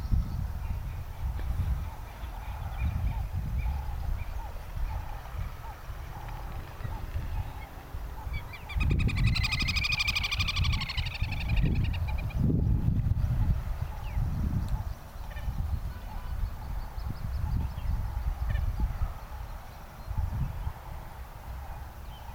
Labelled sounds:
Little Grebe (Tachybaptus ruficollis)
- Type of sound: call